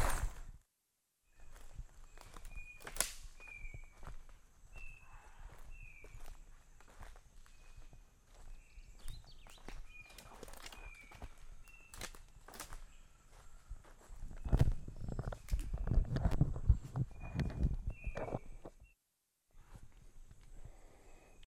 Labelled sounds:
Chestnut-backed Antbird (Poliocrania exsul)
- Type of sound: song